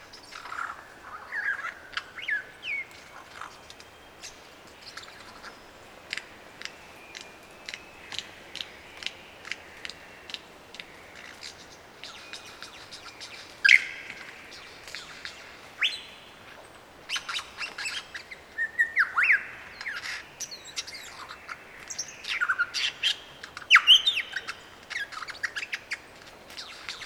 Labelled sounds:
Superb Lyrebird (Menura novaehollandiae)
- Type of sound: song